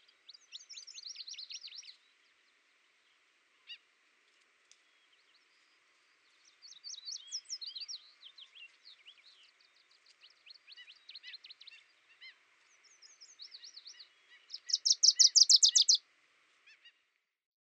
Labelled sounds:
Wilson's Warbler (Cardellina pusilla)
- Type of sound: song